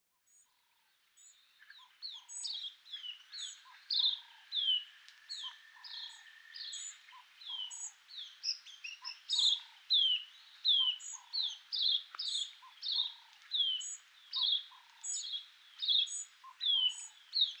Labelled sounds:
Cape White-eye (Zosterops virens)
- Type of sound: call, song
- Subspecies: capensis
- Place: George Municipality (near Wilderness), Garden Route District Municipality, Western Cape, South Africa
- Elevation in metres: 10
- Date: 2022-12-06 07:37